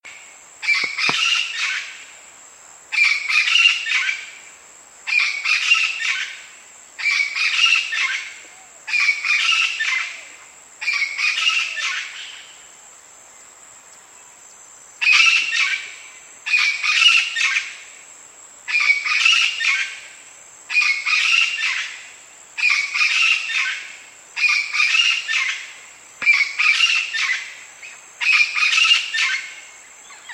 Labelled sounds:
Short-tailed Parrot (Graydidascalus brachyurus)
- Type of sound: song
- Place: Matoury, La Levée, French Guiana
- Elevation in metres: 10
- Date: 2017-03-22 18:30